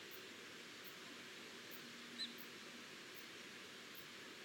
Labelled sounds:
Eurasian Coot (Fulica atra)
- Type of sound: nocturnal flight call
- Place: Goeree-Overflakkee (near Ooltgensplaat), Goeree-Overflakkee, Zuid-Holland, Netherlands
- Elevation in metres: 0
- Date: 2020-09-18 01:53